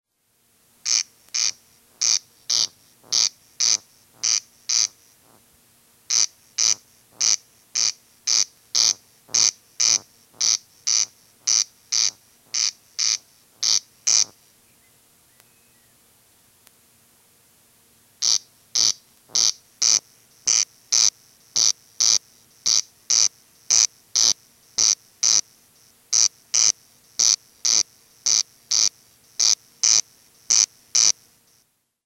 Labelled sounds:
Corn Crake (Crex crex)
- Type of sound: song
- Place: Lewis, United Kingdom
- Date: 2002-06-13